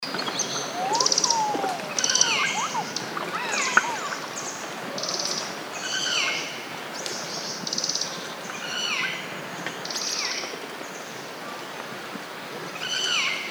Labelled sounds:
Yellow-footed Green Pigeon (Treron phoenicopterus)
- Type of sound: song
- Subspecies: chlorigaster
- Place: Melghat Tiger Reserve, Maharashtra, India
- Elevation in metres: 650
- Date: 2014-01-25 07:31